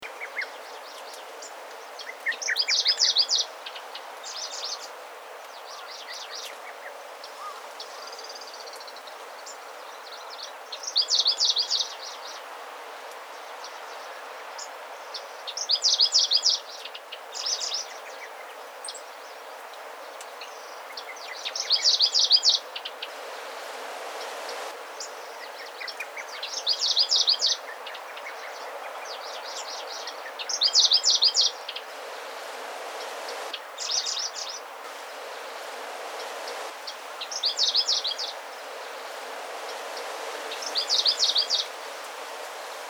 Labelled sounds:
Styan's Grasshopper Warbler (Helopsaltes pleskei)
- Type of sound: song
- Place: Miyake-jima, Cape Izu, Japan
- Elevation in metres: 20
- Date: 2013-06-18 06:43
- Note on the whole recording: This file has been edited to remove unwanted noise, with sections replaced (total length remains the same). Same bird as on XC155767